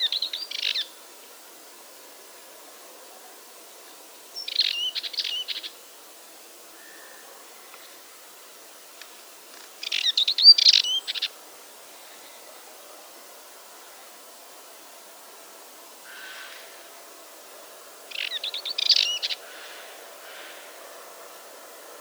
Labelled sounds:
Dartford Warbler (Curruca undata)
- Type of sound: song